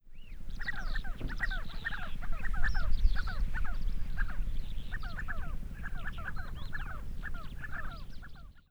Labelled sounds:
Spotted Sandgrouse (Pterocles senegallus)
- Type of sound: call, flight call
- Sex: female, male
- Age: adult
- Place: Dubai, United Arab Emirates
- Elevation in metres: 90
- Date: 2023-12-02 10:00
- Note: Calls from groups of 10-12 flying over. This species was released en-masse in this area several years ago; otherwise it is a very rare vagrant to the UAE